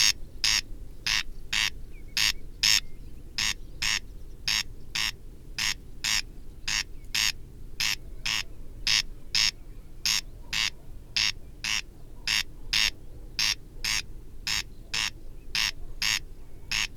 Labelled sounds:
Corn Crake (Crex crex)
- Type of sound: song